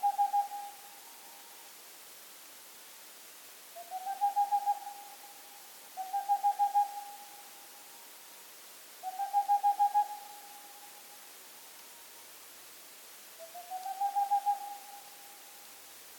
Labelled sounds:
Boreal Owl (Aegolius funereus)
- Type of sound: song